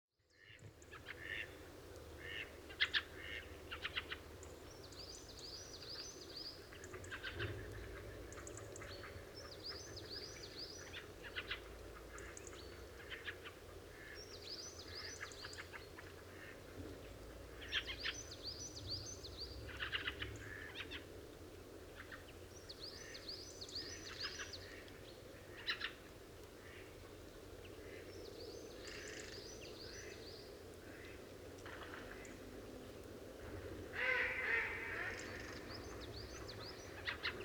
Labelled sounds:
Fieldfare (Turdus pilaris)
- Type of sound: call, flight call
- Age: adult
- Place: Tierras de Cantalejo y Santa María la Real de Nieva (near Bernardos), Segovia, Castile and León, Spain
- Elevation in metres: 800
- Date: 2022-11-26 13:30
- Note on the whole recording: Little flock of fieldfares perched on a Populus alba tree, nexto to a lagoon. Habitat: Pinus pinaster forest with a little lagoon. Background: Anas platyrrhynchos, Erithacus rubecula, Periparus ater, Fringilla coelebs. Turdus viscivorus, Sitta europaea